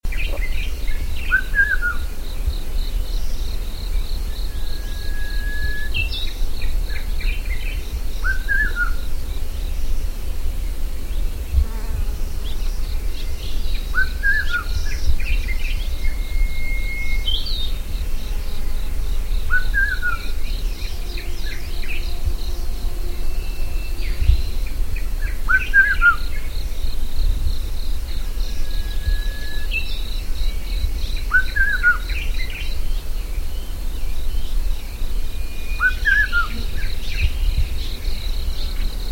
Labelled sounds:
Streak-breasted Scimitar Babbler (Pomatorhinus ruficollis)
- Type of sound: song
- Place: Hunan province, Bai Yun Zhen, China
- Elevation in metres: 150
- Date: 2010-06-26